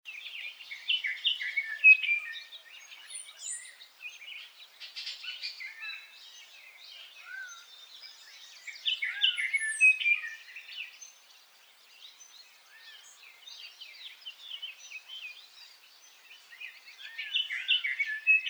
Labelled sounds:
Scott's Oriole (Icterus parisorum)
- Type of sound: song
- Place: Portal, Arizona, United States
- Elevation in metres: 1400
- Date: 2009-05-03 09:24